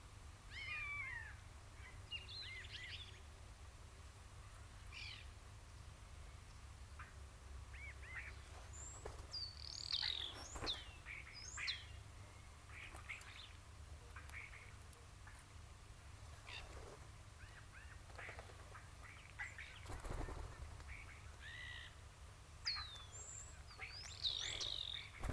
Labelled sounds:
Iberian Magpie (Cyanopica cooki)